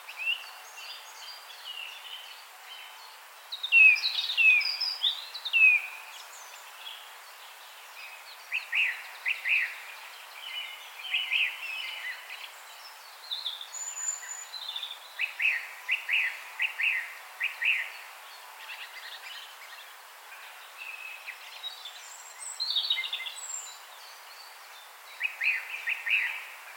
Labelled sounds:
Song Thrush (Turdus philomelos)
- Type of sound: song